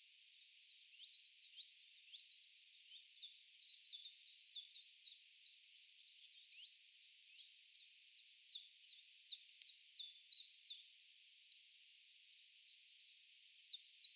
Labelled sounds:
Common Chiffchaff (Phylloscopus collybita)